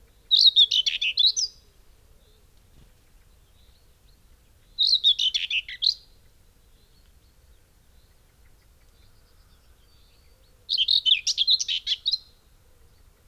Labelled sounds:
Common Whitethroat (Curruca communis)